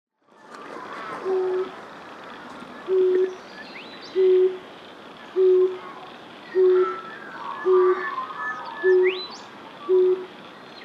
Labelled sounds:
Brush Bronzewing (Phaps elegans)
- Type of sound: song
- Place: Goldie Bushland Reserve, Macedon Ranges Shire, Victoria, Australia
- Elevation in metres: 480
- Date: 2020-10-20 08:45